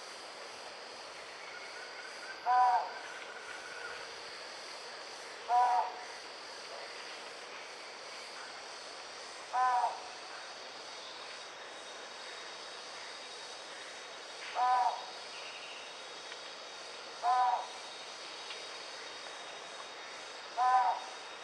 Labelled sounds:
Broad-billed Motmot (Electron platyrhynchum)